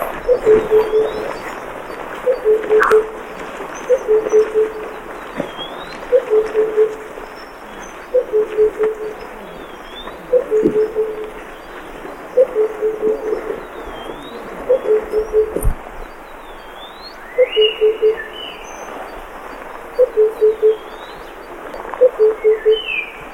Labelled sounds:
Himalayan Cuckoo (Cuculus saturatus)
- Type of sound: song
- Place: Longcanggou, Yingjing, Sichuan, China
- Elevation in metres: 1800
- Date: 2015-06-11 10:00